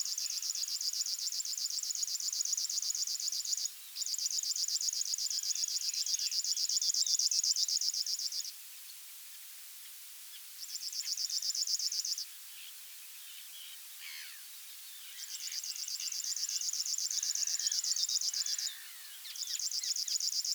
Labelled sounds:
River Warbler (Locustella fluviatilis)
- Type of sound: song